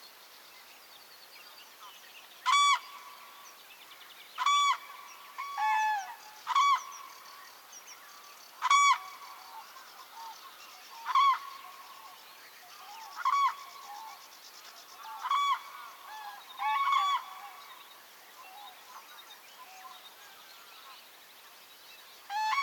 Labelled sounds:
Common Crane (Grus grus)